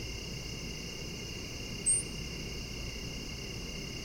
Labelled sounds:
Grasshopper Sparrow (Ammodramus savannarum)
- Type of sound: nocturnal flight call
- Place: Cavan-Monaghan (near Millbrook), Peterborough County, Ontario, Canada
- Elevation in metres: 240
- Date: 2021-08-21 04:30